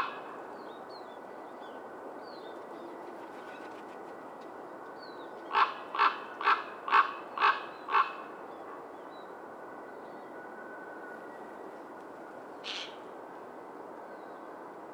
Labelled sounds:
Northern Raven (Corvus corax)
- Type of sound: call